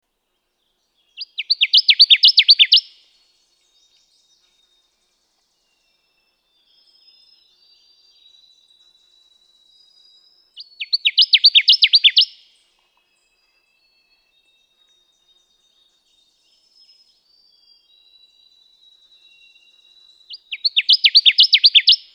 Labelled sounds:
Connecticut Warbler (Oporornis agilis)
- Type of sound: song
- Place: Pink Mountain Road, British Columbia, Canada
- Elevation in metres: 1000
- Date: 2014-06-01 07:30
- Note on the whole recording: natural vocalizations; song from a male bird perched near the top of a 15m tall aspen in an open, old growth aspen stand with very little understory